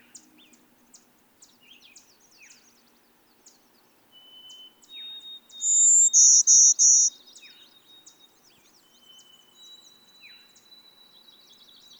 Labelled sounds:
Golden-winged Warbler (Vermivora chrysoptera)
- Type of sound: song